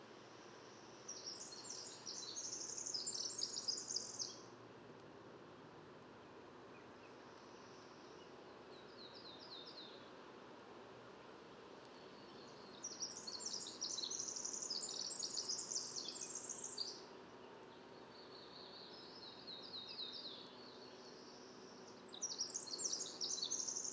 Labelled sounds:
Pacific Wren (Troglodytes pacificus)
- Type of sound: song
- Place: LC Gunn Park, Canada
- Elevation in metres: 600
- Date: 2022-06-30 08:00